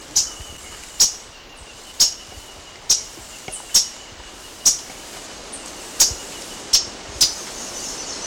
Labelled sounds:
Grey-headed Warbler (Myiothlypis griseiceps)
- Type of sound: call
- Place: Cerro Negro, Monagas, Venezuela
- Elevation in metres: 1200
- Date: 1994-08-07
- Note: ID certainty 100%. (Archiv. tape 9 side B track 1 seq. B)